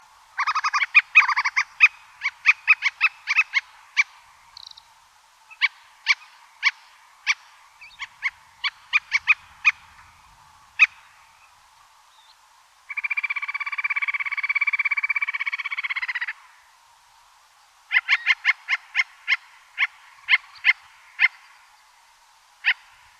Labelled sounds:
Andean Flicker (Colaptes rupicola)
- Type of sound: call
- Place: Yanashalla Pass, Ancash, Peru
- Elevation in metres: 4500
- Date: 2008-07-27 08:30
- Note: ID certainty 100%. (Archiv. tape 532 side A track 178 seq. A)